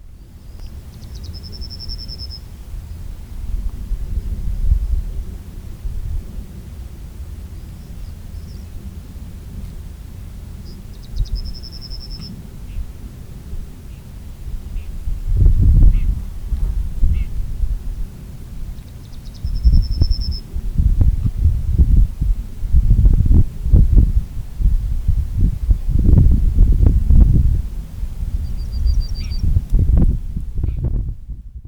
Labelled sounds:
Yellowhammer (Emberiza citrinella)
- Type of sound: song
- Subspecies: citrinella
- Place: Mont Mourex, Gex, Ain, France
- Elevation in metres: 750
- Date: 2013-06-20 11:00
- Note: Slightly unusual singer, rendering a shorter song with a peculiar introduction and lacking the typical descending end note. It sang like this for several minutes, then switched to standard song